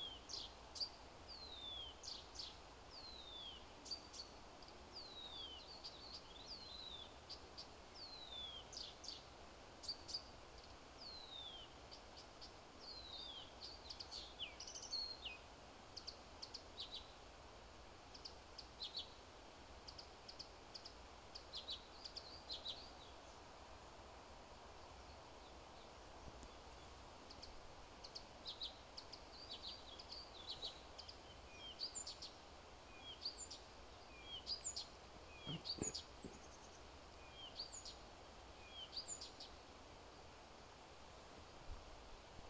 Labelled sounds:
Blyth's Reed Warbler (Acrocephalus dumetorum)
- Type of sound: song